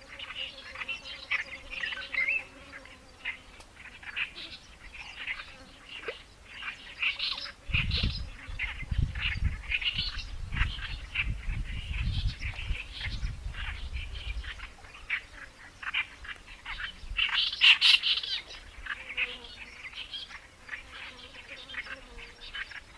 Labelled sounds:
Clamorous Reed Warbler (Acrocephalus stentoreus)
- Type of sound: song